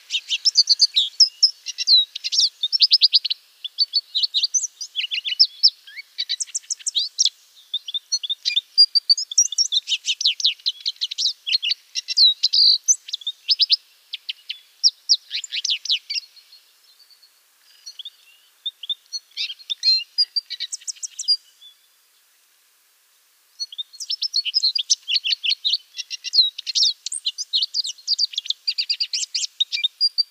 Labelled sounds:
Lawrence's Goldfinch (Spinus lawrencei)